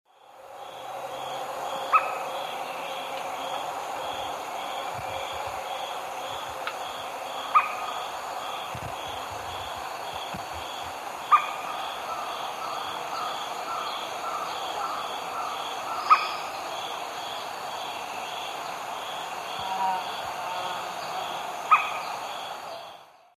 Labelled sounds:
Pompadour Cotinga (Xipholena punicea)
- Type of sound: call
- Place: Loreto: Reserva Nacional Allpahuayo-Mishana, SSW of Iquitos, Peru
- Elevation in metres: 100
- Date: 2000-05-31 07:30